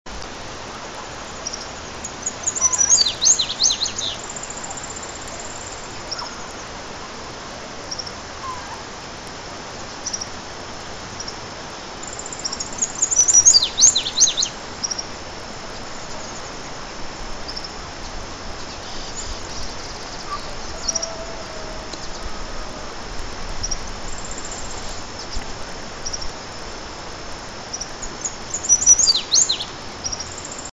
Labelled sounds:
Yellow-bellied Seedeater (Sporophila nigricollis)
- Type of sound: song
- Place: Libano, Tolima, Colombia
- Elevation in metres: 1500
- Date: 2013-05-06 17:00